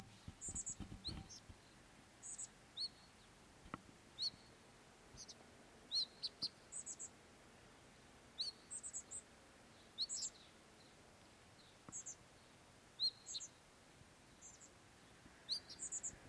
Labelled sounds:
Rufous-tailed Scrub Robin (Cercotrichas galactotes)
- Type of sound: begging call
- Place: Missour, Fès-Boulemane, Morocco
- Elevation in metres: 950
- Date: 2017-08-03 08:00